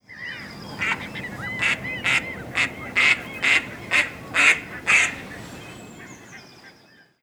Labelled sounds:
Gadwall (Mareca strepera)
- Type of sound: call, flight call
- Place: Kallvik, Helsinki, Uusimaa, Finland
- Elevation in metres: 0
- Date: 2023-04-21 06:20